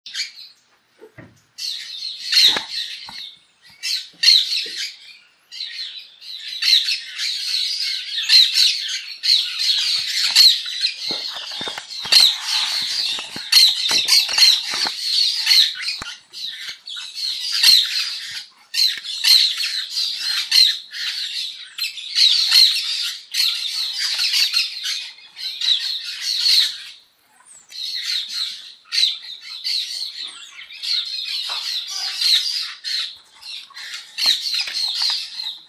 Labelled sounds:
Plain Parakeet (Brotogeris tirica)
- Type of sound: song
- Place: Trilha dos Tucanos, Tapirai, São Paulo, Brazil
- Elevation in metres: 750
- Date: 2018-09-08 7:34